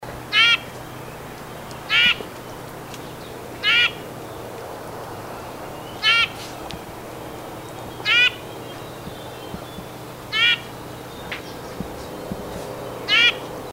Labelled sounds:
Black-vented Oriole (Icterus wagleri)
- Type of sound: call
- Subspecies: wagleri
- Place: La Laguna Lodge, Lake Atitlan, Guatemala
- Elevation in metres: 1600
- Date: 2013-03-09 08:30
- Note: A pair seen in dry scrub habitat at the top of the slope